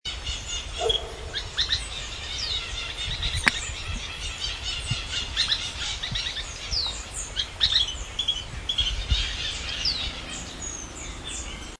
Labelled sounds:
Hangnest Tody-Tyrant (Hemitriccus nidipendulus)
- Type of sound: call
- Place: Taquaril - Petrópolis - RJ, Brazil
- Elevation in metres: 1000
- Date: 2006-09-26 07:30